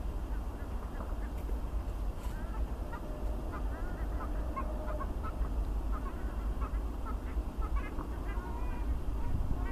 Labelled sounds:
Ruddy Shelduck (Tadorna ferruginea)
- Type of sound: call
- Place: Olympic Park, Beijing, China
- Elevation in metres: 40
- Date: 2016-03-01 15:00
- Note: Flock of 5 calling noisily on the lake